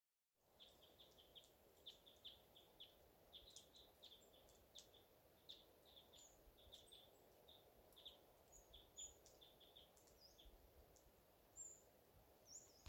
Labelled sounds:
Red Crossbill (Loxia curvirostra)
- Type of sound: call, song
- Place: Casali del Manco, Province of Cosenza, Calabria, Italy
- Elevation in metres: 1400
- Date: 2022-01-01 12:45